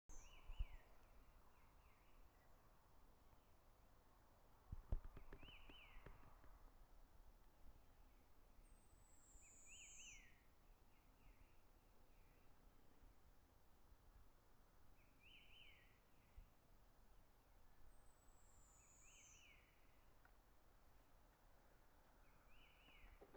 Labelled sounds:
Hume's Leaf Warbler (Phylloscopus humei)
- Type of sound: song
- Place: Shangrila Alpine Botanical Garden, Diqing, Yunnan, China
- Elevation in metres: 3300
- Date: 2023-05-05 09:30